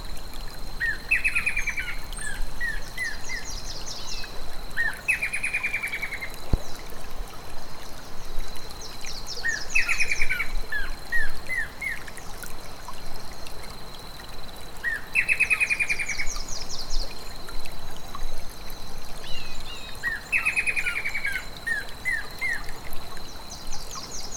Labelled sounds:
Blackish Antbird (Cercomacroides nigrescens)
- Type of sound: song